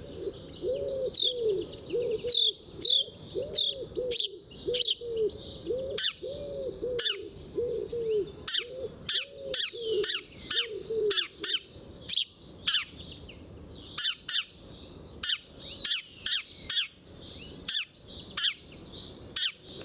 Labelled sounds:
House Sparrow (Passer domesticus)